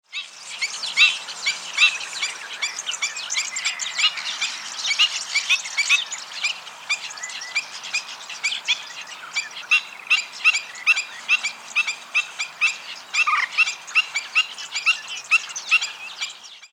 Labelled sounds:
Black-winged Stilt (Himantopus himantopus)
- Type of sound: alarm call
- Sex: female, male
- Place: Langebaan Country Estate, Western Cape, South Africa
- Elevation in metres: 10
- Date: 2017-10-02 07:00
- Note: Alarm-type calls from a party of 6 birds in reponse to my presence. They had recently nested nearby, though I couldn't see any chicks